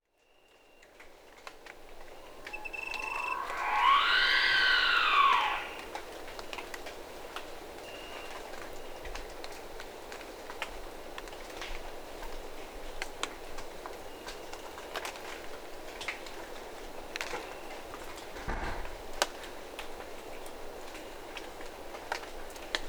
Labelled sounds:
Wattled Guan (Aburria aburri)
- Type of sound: song
- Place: Napo: 'Cabañas San Isidro', 1-2 km SW Cosanga, Ecuador
- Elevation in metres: 2100
- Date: 2024-03-09 05:21